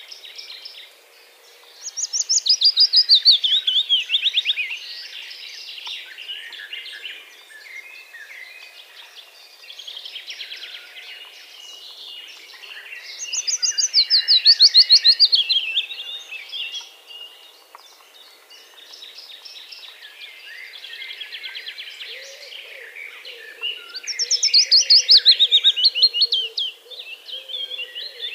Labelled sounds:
Willow Warbler (Phylloscopus trochilus)
- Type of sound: song